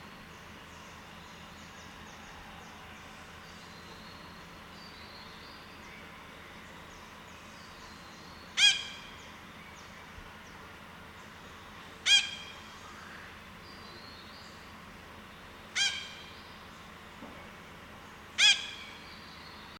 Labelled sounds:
Red-breasted Parakeet (Psittacula alexandri)
- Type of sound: song